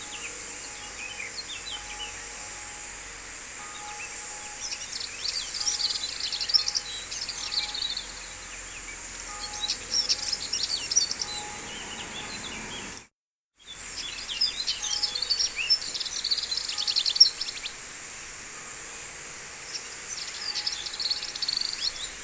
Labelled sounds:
Marmora's Warbler (Curruca sarda)
- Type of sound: song